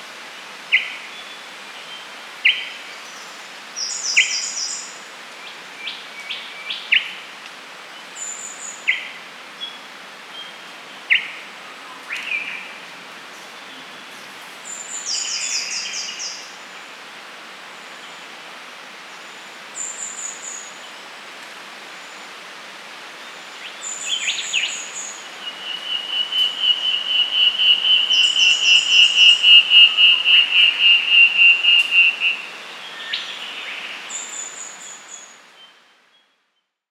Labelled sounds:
Common Cicadabird (Edolisoma tenuirostre)